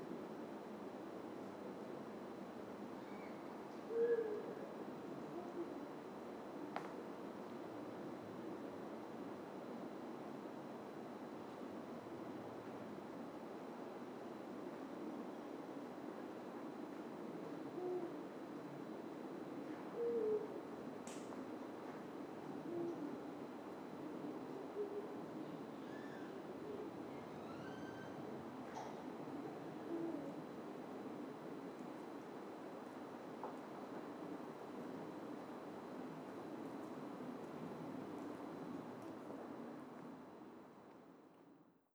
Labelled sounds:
Eurasian Eagle-Owl (Bubo bubo)